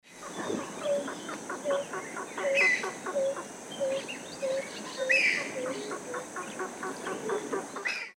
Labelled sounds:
Black-billed Coucal (Centropus bernsteini)
- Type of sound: song
- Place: Lake Warangai, East Sepik Province, Papua New Guinea
- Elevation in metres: 45
- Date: 2010-06-15 08:05